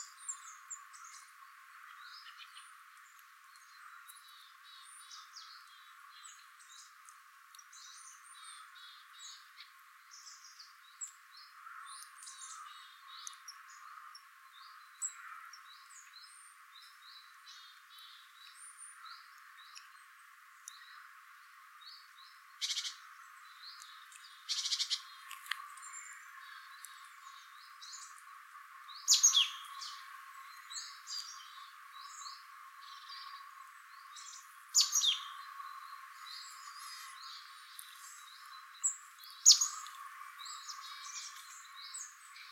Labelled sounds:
Marsh Tit (Poecile palustris)
- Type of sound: call